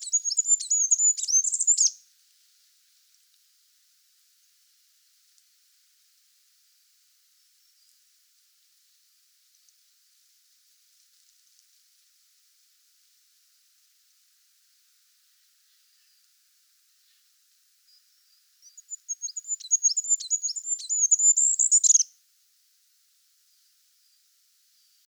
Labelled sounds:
Goldcrest (Regulus regulus)
- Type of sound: song